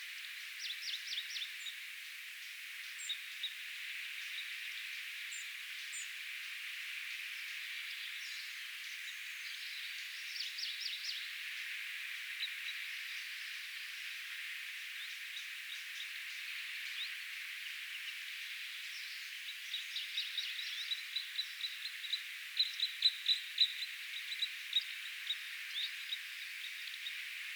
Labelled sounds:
Red Crossbill (Loxia curvirostra)
- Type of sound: call